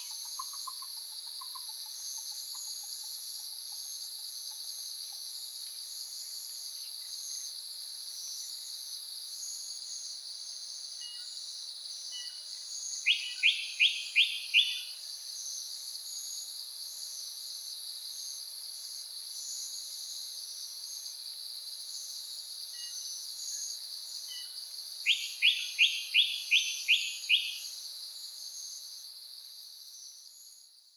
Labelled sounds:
Greater Racket-tailed Drongo (Dicrurus paradiseus)
- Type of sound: song